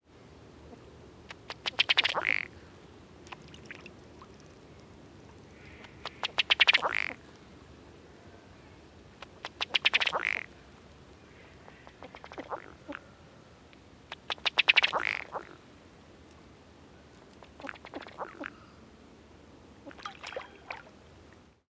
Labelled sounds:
Ruddy Duck (Oxyura jamaicensis)
- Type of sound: call
- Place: Northumberland, England, United Kingdom
- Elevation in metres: 190
- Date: 1997-08-04 22:00